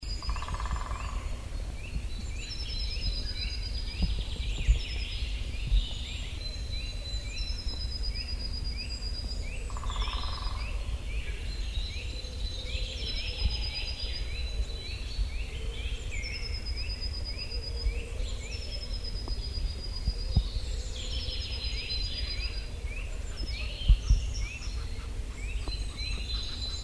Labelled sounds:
Great Spotted Woodpecker (Dendrocopos major)
- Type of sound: drumming
- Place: Fiby Urskog, Uppland, Sweden
- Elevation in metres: 50
- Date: 2011-04-24 06:30
- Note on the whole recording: Bird not seen but presumed to be Great Spotted, even though the drum is unusually long (still too short and/or fast for other species).or . Averages over four drums: drum duration = 0.94 s; nr of taps per drum = 18.8; nr of taps per s = 19.9